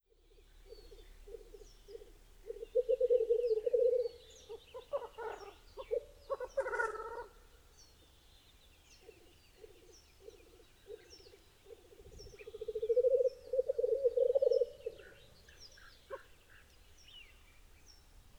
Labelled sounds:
Black Grouse (Lyrurus tetrix)
- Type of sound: song
- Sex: male
- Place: Vithatten, Skellefteå, Västerbottens län, Sweden
- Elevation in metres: 320
- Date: 2019-05-20 23:30